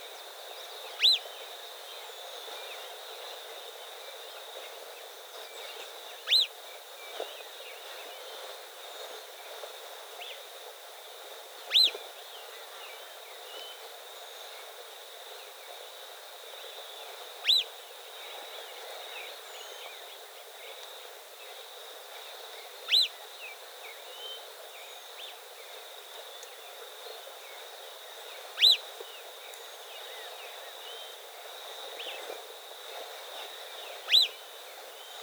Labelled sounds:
Sierran Elaenia (Elaenia pallatangae)
- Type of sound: call
- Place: El Chorro, Zamora-Chinchipe, Ecuador
- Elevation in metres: 950
- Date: 2023-02-09 13:30